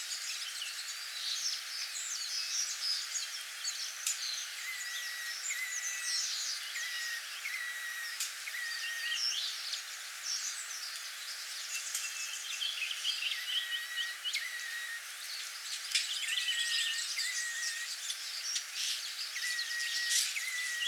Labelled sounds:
Northern Fiscal (Lanius humeralis)
- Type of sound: song